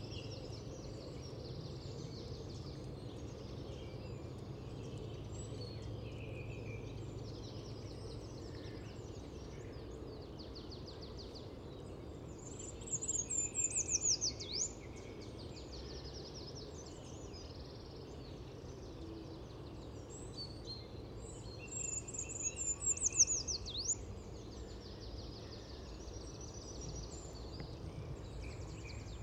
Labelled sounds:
Eurasian Treecreeper (Certhia familiaris)
- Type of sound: song